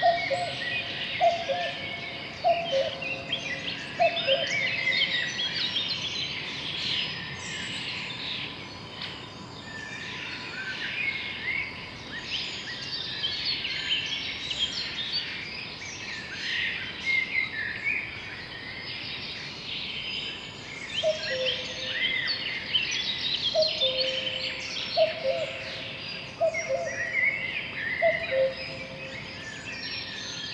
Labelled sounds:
Common Cuckoo (Cuculus canorus)